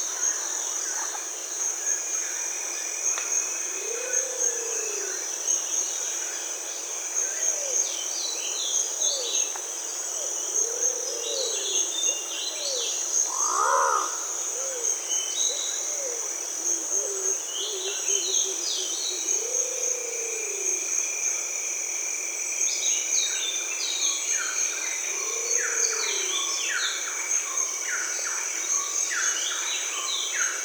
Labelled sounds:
Elegant Imperial Pigeon (Ducula concinna)
- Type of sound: song